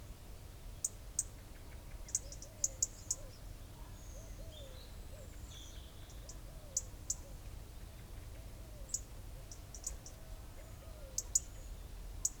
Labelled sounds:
European Robin (Erithacus rubecula)
- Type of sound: call
- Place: Ryedale District (near Helperthorpe), North Yorkshire, England, United Kingdom
- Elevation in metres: 80
- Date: 2016-12-11 07:35
- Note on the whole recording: Robin calls ... not filtered ... lavalier mics attachecd to clothes pegs clipped to bush ... background noise